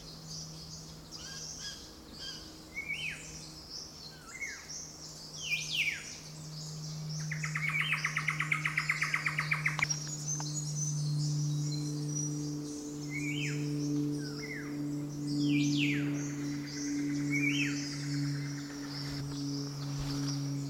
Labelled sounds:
Black-faced Monarch (Monarcha melanopsis)
- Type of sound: call
- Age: adult
- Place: Jollys Lookout, Moreton Bay Region, Queensland, Australia
- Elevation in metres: 380
- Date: 2021-03-10 07:00
- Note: Removed some length to the recording as extraneous, but intervals remain the same